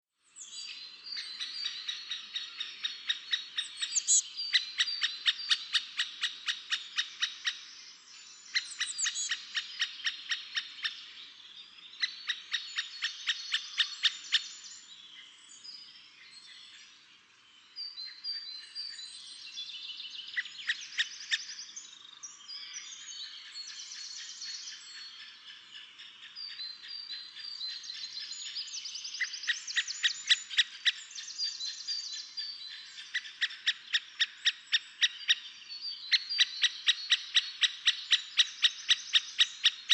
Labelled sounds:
Middle Spotted Woodpecker (Dendrocoptes medius)
- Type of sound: call
- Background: Winterkoning)
- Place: Heilig Geestgoedbos, Munte, Oost-Vlaanderen, Belgium
- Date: 2008-03-08 09:10
- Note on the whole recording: Two birds actively calling, towards end a call while flying